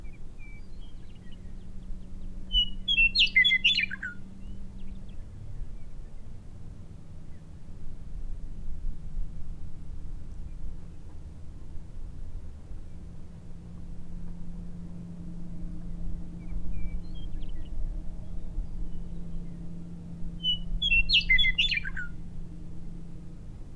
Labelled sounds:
Western Meadowlark (Sturnella neglecta)
- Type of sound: song
- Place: Rabbit Mountain Park, Longmont, Boulder County, Colorado, United States
- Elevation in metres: 1700
- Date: 2013-04-07 06:59
- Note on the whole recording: Typical primary song. Habitat is semi-arid foothill scrub